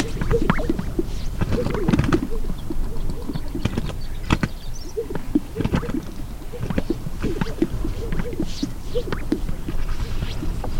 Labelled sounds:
Sage Grouse (Centrocercus urophasianus)
- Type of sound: song